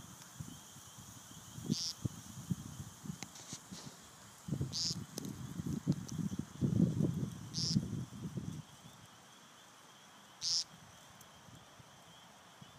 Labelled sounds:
American Woodcock (Scolopax minor)
- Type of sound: call